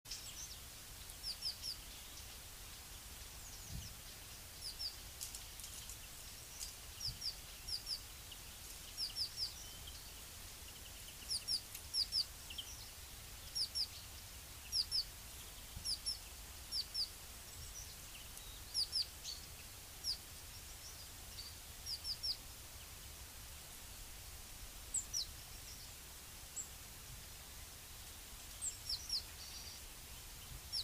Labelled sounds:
Great Tit (Parus major)
- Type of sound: call
- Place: arroyo algarbe, hinojos, huelva, andalucía, Spain
- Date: 2016-01-14